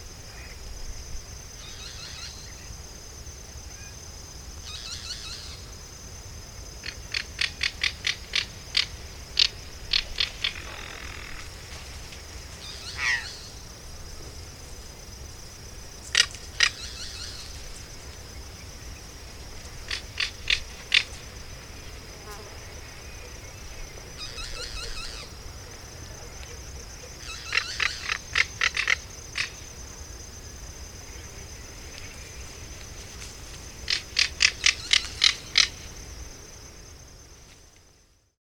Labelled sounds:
Crested Caracara (Caracara plancus)